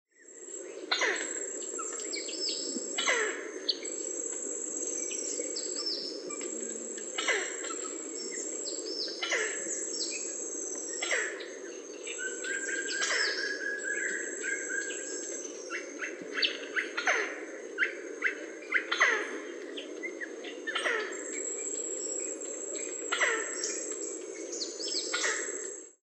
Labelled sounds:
Red-necked Woodpecker (Campephilus rubricollis)